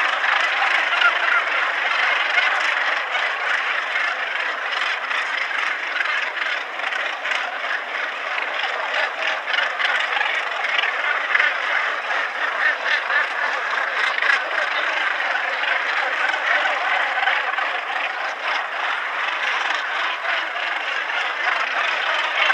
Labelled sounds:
Northern Gannet (Morus bassanus)
- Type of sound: call